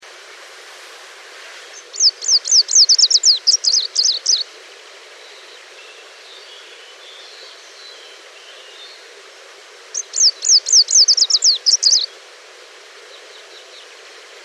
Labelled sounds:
Greenish Warbler (Phylloscopus trochiloides)
- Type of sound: aberrant, song
- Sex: male
- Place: Kaltenbronn, Baden-Württemberg (near Gernsbach), Karlsruhe, Baden-Württemberg, Germany
- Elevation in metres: 900
- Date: 2013-06-30 07:26
- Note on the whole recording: Same individual as XC375795. Vagrant bird that set up a territory in a patch of coniferous forest with rich undergrowth by a little creek. Weather warm and sunny. Clear day. This Individual regularly gave imitations of Troglodytes troglodytes song. Recording equipment: Telinga Pro 7 Stereo Dat Mic + Sound devices 702